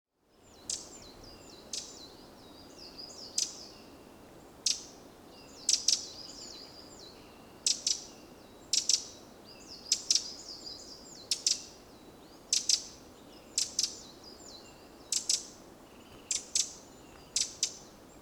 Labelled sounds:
Eurasian Wren (Troglodytes troglodytes)
- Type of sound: call
- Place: Sainte-Colombe-sur-Guette, Aude, Occitanie, France
- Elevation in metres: 1100
- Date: 2023-02-19 08:00